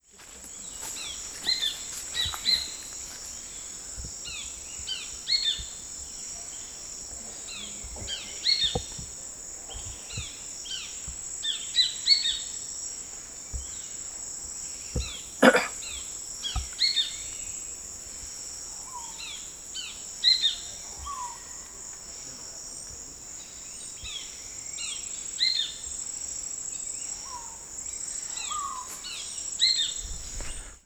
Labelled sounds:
Dusky-chested Flycatcher (Myiozetetes luteiventris)
- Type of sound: song
- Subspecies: septentrionalis
- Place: Fredberg proper approach trail, Sipaliwini, Suriname
- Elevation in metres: 130
- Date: 2023-02-27 13:00